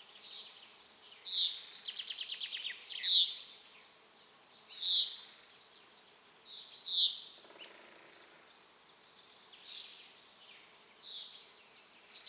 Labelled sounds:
Common Chaffinch (Fringilla coelebs)
- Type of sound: call